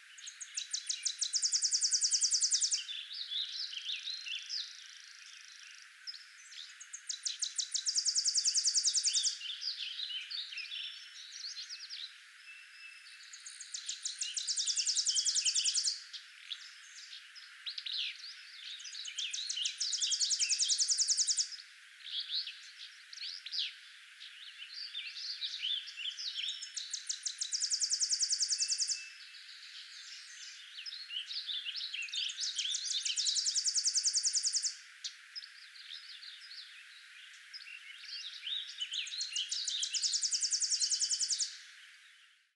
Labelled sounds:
Tennessee Warbler (Leiothlypis peregrina)
- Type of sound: song